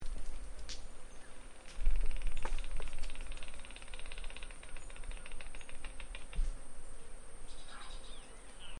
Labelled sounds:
Squirrel Cuckoo (Piaya cayana)
- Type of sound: call
- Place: Pantanal Wildlife Center, MT, Brazil
- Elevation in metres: 110
- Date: 2011-09-02 09:55
- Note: The soft dry clicking. Habitat is gallery forest tropical deciduous woodland